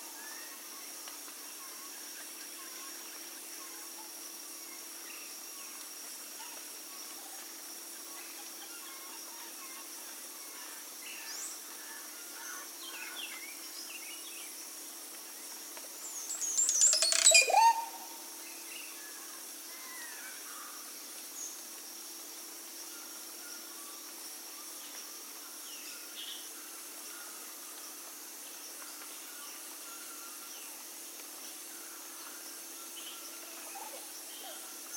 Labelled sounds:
Olive Oropendola (Psarocolius bifasciatus)
- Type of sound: song